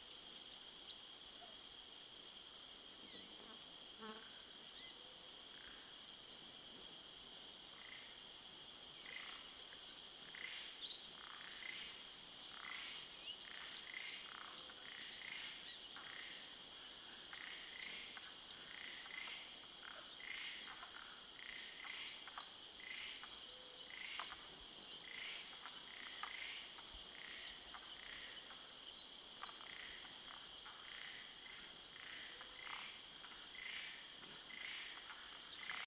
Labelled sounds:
Green-throated Mango (Anthracothorax viridigula)